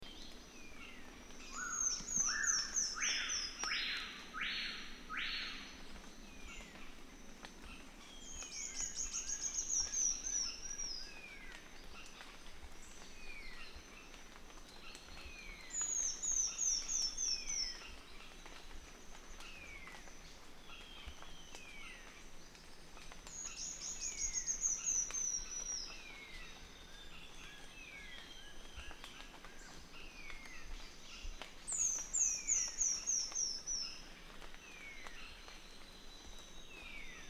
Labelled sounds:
White-eyed Stipplethroat (Epinecrophylla leucophthalma)
- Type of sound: song
- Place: Parauapebas, State of Pará- Serra do Carajás-Serra Norte, Brazil
- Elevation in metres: 360
- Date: 2019-04-26 06:30